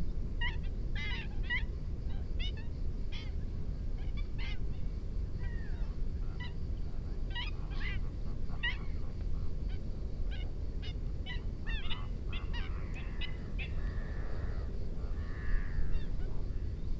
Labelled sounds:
Black-winged Stilt (Himantopus himantopus)
- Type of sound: call